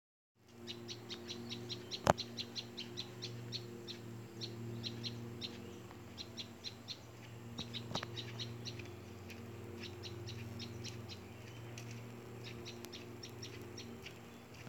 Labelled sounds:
Common Tailorbird (Orthotomus sutorius)
- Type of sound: song
- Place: Tambon Ao Nang, Amphoe Mueang Krabi, Chang Wat Krabi, Thailand
- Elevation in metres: 0
- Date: 2018-10-11 10:00
- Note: Railay Beach, Krabi